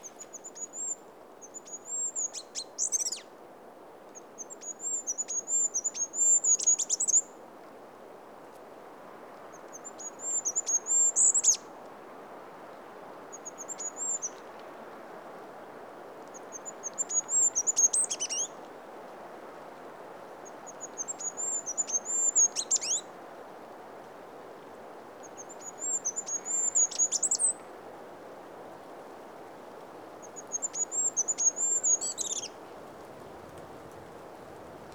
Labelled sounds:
Goldcrest (Regulus regulus)
- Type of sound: song
- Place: Supraśl, białostocki, Podlaskie Voivodeship, Poland
- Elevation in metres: 150
- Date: 2014-03-12 11:00